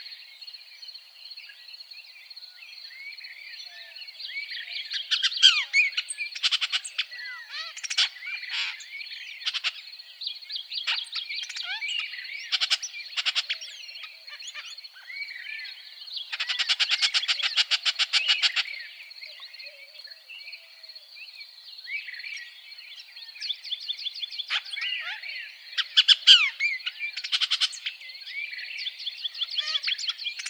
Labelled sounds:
Bullock's Oriole (Icterus bullockii)